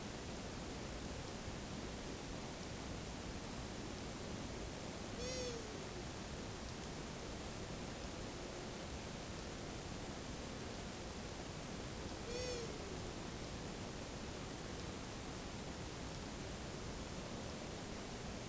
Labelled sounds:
Long-eared Owl (Asio otus)
- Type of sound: song